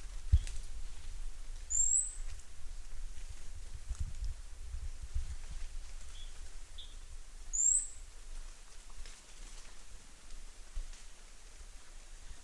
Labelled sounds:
Orange-breasted Fruiteater (Pipreola jucunda)
- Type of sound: call